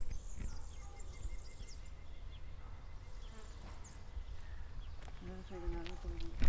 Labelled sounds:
European Serin (Serinus serinus)
- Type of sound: song
- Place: Tarragonès (near Cambrils), Tarragona, Catalunya, Spain
- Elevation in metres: 30
- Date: 2020-05-06 09:00